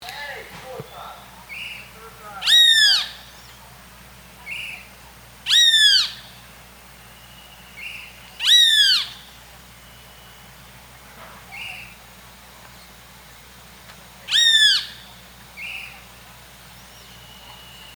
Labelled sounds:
Great Kiskadee (Pitangus sulphuratus)
- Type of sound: call
- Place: Cristalino Jungle Lodge, Alta Floresta, Mato Grosso, Brazil
- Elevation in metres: 260
- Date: 2018-08-17 11:00
- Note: About 30ft away in grassy patch with houses, amidst forest. Short-crested Flycatcher calls between each Kiskadee call